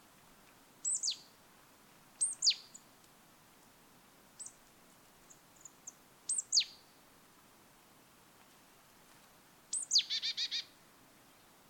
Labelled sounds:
Marsh Tit (Poecile palustris)
- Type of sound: call
- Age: adult
- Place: Biebrza NP, Gmina Goniądz, Powiat moniecki, podlaskie, Poland
- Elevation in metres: 110
- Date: 2020-01-16 12:30